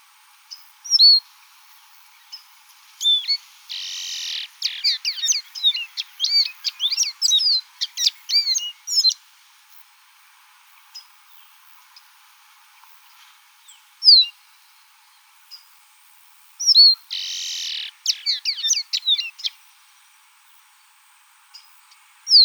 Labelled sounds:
Black-bellied Seedeater (Sporophila melanogaster)